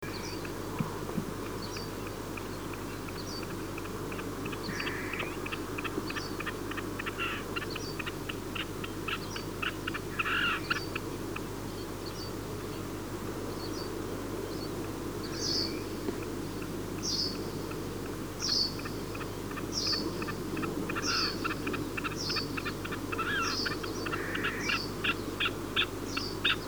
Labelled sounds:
Barbary Partridge (Alectoris barbara)
- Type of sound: song
- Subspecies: koenigi
- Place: Isla de Lanzarote (near Teguise), Las Palmas, Canary Islands, Spain
- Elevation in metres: 80
- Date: 2003-03-18 10:30